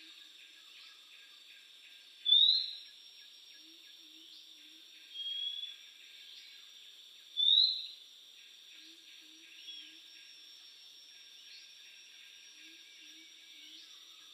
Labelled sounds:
Malayan Black-capped Babbler (Pellorneum nigrocapitatum)
- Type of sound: song